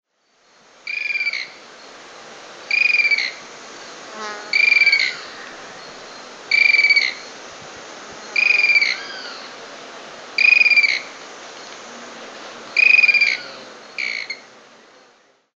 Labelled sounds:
Eared Pygmy Tyrant (Myiornis auricularis)
- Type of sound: song
- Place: Fazenda Santa Maria, Mata de São João, Bahia., Brazil
- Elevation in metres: 108
- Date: 2015-03-09 08:20